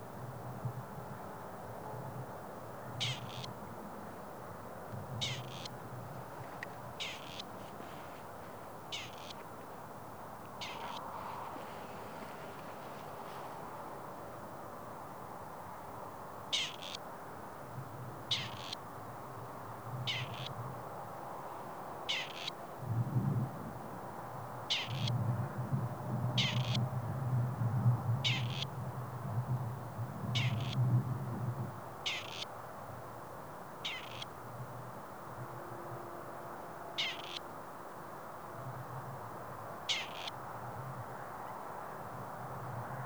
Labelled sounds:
Grey Partridge (Perdix perdix)
- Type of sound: song